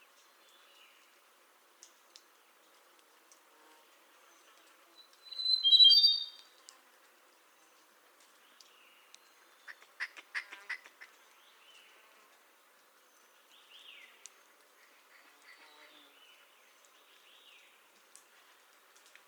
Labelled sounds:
White-tailed Robin (Myiomela leucura)
- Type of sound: song